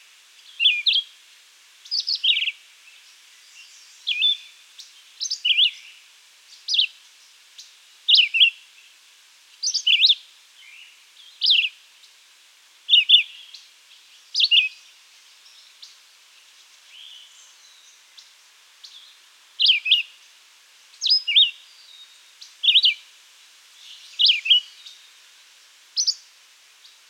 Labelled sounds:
Red-eyed Vireo (Vireo olivaceus)
- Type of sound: song